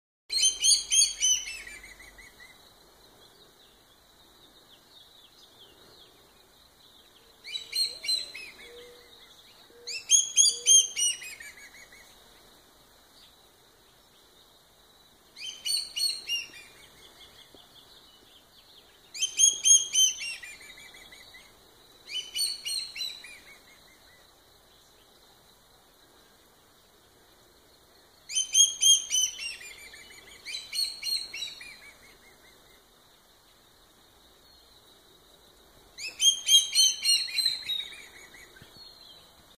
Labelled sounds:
Common Black Hawk (Buteogallus anthracinus)
- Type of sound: call
- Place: Silver City, Grant County, New Mexico, United States
- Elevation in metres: 1800
- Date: 2015-06-20 09:00